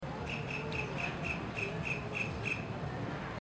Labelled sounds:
White-throated Kingfisher (Halcyon smyrnensis)
- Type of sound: call
- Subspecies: fusca
- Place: Hoi An, Quang Nam Province, Vietnam
- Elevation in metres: 0
- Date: 2016-01-16 11:00
- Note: A bird calling from a river beside a resort